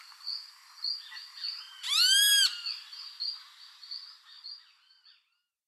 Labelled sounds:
Great Kiskadee (Pitangus sulphuratus)
- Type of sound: call
- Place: Reserva Ecológica de Guapi Açu (REGUA), RJ, Brazil
- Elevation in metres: 30
- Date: 2015-09-07 17:00